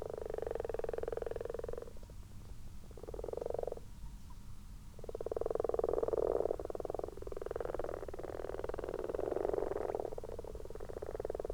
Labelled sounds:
Common Frog (Rana temporaria)
- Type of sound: advertisement call